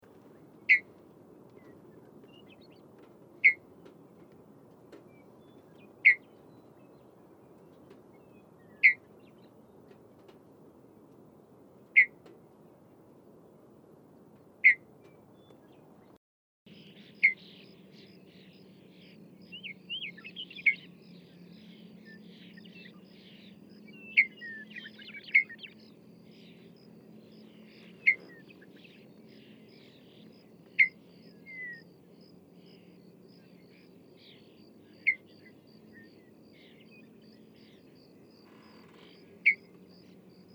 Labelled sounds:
Western Meadowlark (Sturnella neglecta)
- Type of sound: call
- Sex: male
- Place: Deer Creek Hills Preserve, Sacramento County, California, United States
- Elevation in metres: 110
- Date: 2023-06-09 07:20
- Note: series of "chup" calls from one individual